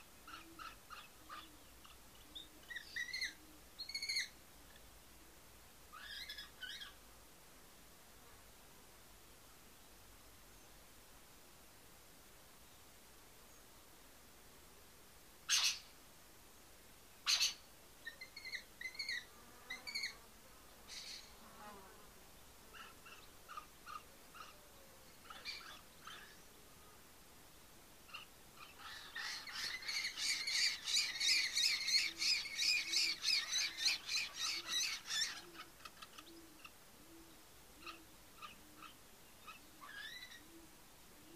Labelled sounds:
Lesser Kestrel (Falco naumanni)